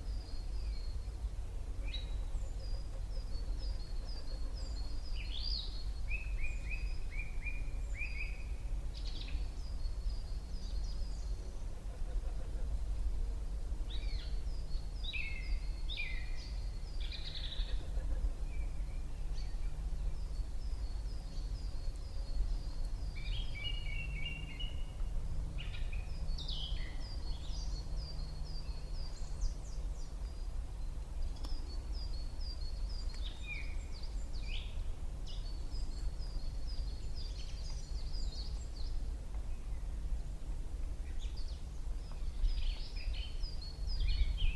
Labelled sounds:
Song Thrush (Turdus philomelos)
- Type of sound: song